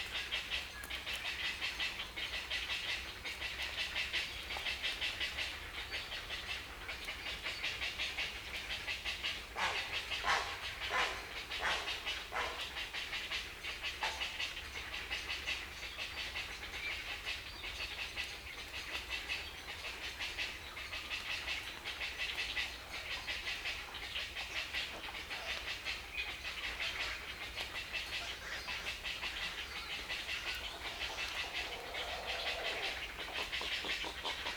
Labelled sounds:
Grey Heron (Ardea cinerea)